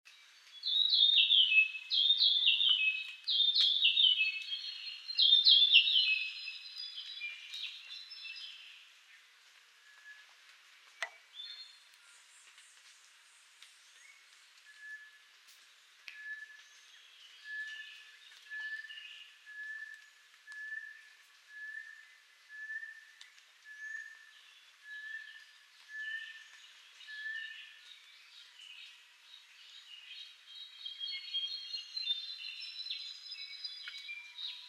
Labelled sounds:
White-breasted Wood Wren (Henicorhina leucosticta)
- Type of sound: song
- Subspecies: prostheleuca
- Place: Canada Honda, near El Triunfo, Chiapas, Mexico
- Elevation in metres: 1400
- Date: 2015-03-27 07:00
- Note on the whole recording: not seen; interval shortened at 1:55